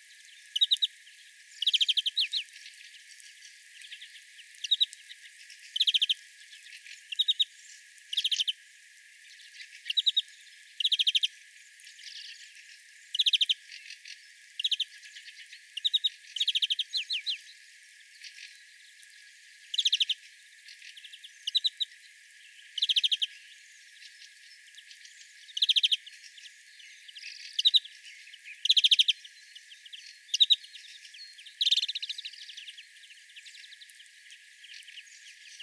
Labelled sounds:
European Greenfinch (Chloris chloris)